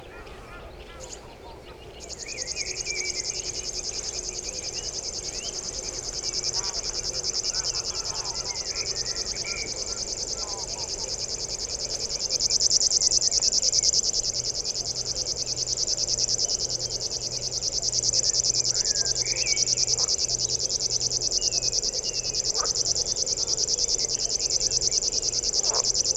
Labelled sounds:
River Warbler (Locustella fluviatilis)
- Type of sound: call, song
- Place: Hersfeld-Rotenburg (near Wildeck), Kassel, Hessen, Germany
- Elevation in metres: 220
- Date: 2022-06-01 22:00